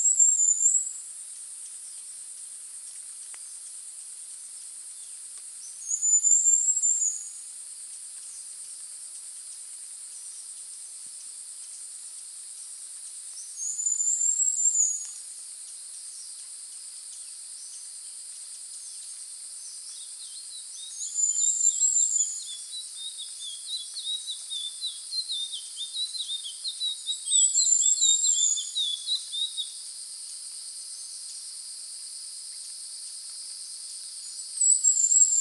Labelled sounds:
Sunda Warbler (Phylloscopus grammiceps)
- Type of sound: song